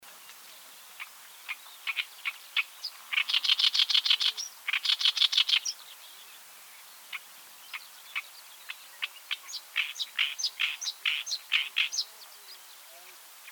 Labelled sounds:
Oriental Reed Warbler (Acrocephalus orientalis)
- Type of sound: song
- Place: Elsen Tasarkhai wetland, Tariat, Arkhangai, Mongolia
- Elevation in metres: 2100
- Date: 2018-06-17 16:20